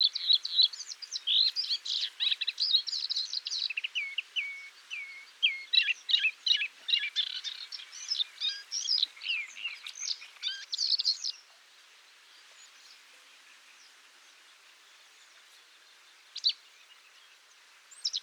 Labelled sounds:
Paddyfield Warbler (Acrocephalus agricola)
- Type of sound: song
- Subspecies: agricola
- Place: Buerjin, Altay Prefecture, Xinjiang, China
- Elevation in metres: 480
- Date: 2003-06-17 10:30